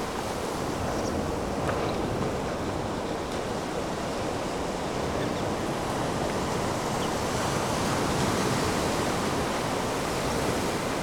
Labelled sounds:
Ruddy Turnstone (Arenaria interpres)
- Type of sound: call